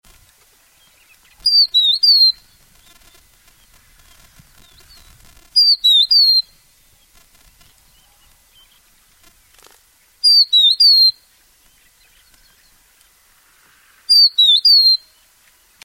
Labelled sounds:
Rufous-naped Lark (Mirafra africana)
- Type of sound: song
- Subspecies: pallida
- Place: Namutoni, Namibia
- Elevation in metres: 1100
- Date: 2009-11-17 9:17